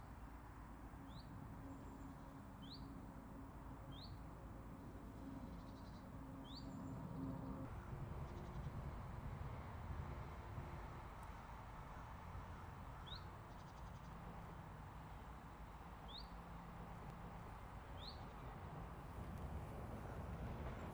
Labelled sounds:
Common Chiffchaff (Phylloscopus collybita)
- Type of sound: call
- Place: Great Britain (near London), Greater London, England, United Kingdom
- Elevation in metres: 20
- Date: 2019-04-06 14:50